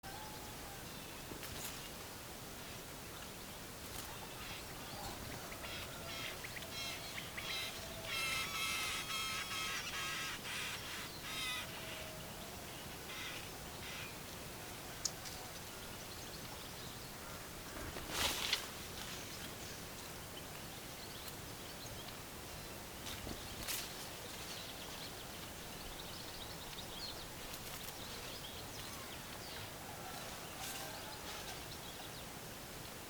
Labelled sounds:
Paddyfield Warbler (Acrocephalus agricola)
- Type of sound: begging call, call
- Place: Novoe Arlanovo, Yalchiksky District, Chuvashia Republic, Russian Federation
- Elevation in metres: 120
- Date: 2023-07-23 05:30